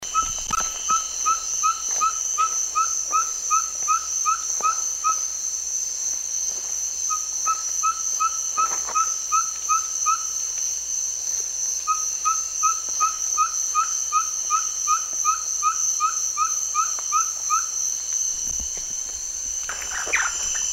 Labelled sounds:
Ferruginous Pygmy Owl (Glaucidium brasilianum)
- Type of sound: call, song
- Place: La Ensenada, Costa Rica
- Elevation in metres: 10
- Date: 2014-01-16 19:30
- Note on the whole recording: Two birds seen here with howler monkey calling in the background